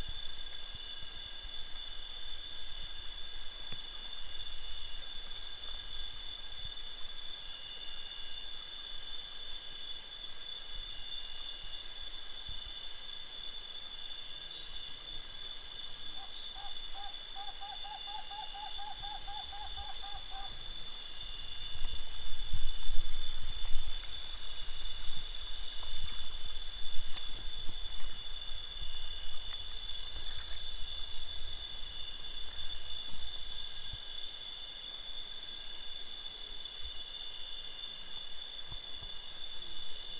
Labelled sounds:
Rufescent Screech Owl (Megascops ingens)
- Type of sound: song